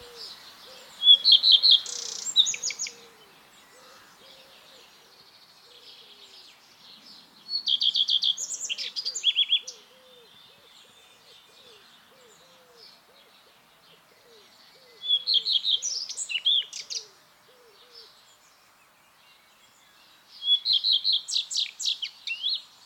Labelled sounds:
Common Redstart (Phoenicurus phoenicurus)
- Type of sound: song
- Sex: male
- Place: Basel, Basel-Stadt, Basel-Stadt, Switzerland
- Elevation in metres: 340
- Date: 2023-05-26 06:47